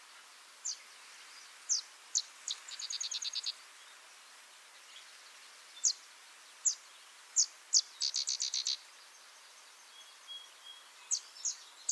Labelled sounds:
Sedge Wren (Cistothorus stellaris)